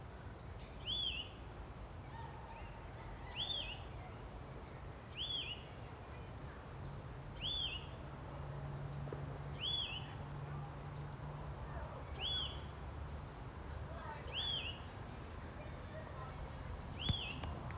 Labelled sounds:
European Greenfinch (Chloris chloris)
- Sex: male
- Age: adult
- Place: Uppsala, Uppsala, Uppsala län, Sweden
- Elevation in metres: 10
- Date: 2023-07-06 20:14